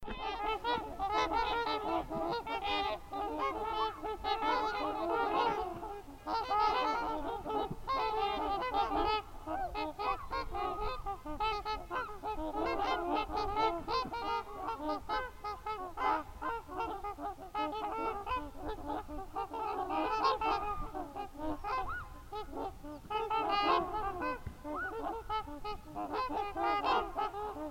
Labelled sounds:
Trumpeter Swan (Cygnus buccinator)
- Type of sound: call
- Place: Ghost Ridge Lake, Blackfeet Res, Glacier County, Montana, United States
- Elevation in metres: 1300
- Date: 2015-11-15 10:21